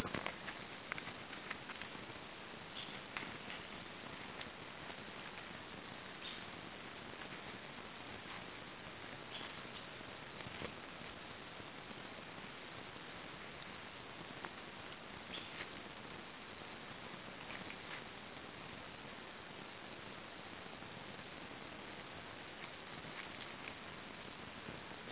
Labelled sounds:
Yellow-headed Manakin (Chloropipo flavicapilla)
- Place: DMI Agualinda, Apia, Risaralda, Colombia
- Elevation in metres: 2050